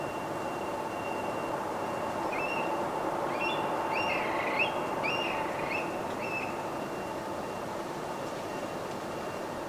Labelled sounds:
Eurasian Stone-curlew (Burhinus oedicnemus)
- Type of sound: nocturnal flight call
- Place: Montpellier, Hérault, Occitanie, France
- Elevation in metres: 40
- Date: 2020-10-03 02:06